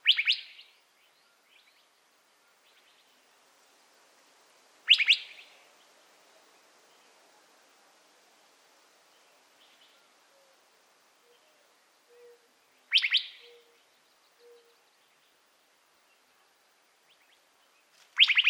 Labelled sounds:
Curve-billed Thrasher (Toxostoma curvirostre)
- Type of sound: call